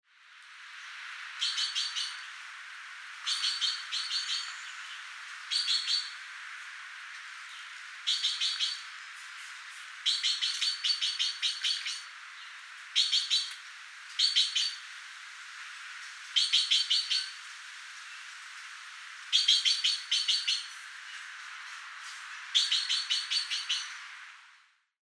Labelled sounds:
Red-billed Blue Magpie (Urocissa erythroryncha)
- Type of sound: call
- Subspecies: erythroryncha
- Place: Guanyinshan, Xiamen, Fujian, China
- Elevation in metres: 0
- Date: 2020-07-30 16:00